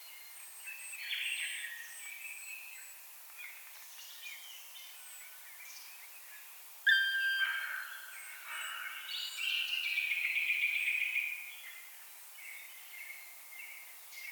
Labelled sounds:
Black Woodpecker (Dryocopus martius)